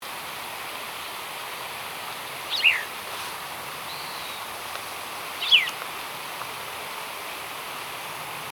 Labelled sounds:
Plumbeous Vireo (Vireo plumbeus)
- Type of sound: song
- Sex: male
- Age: adult
- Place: Bridgeport, Mono County, California, United States
- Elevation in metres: 1900
- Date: 2023-07-05 07:00
- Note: About 15m away in pinyon-juniper forest